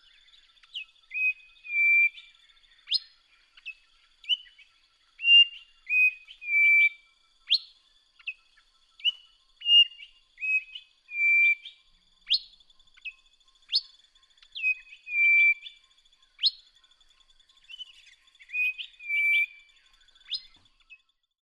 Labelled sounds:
Pale-breasted Illadopsis (Illadopsis rufipennis)
- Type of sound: song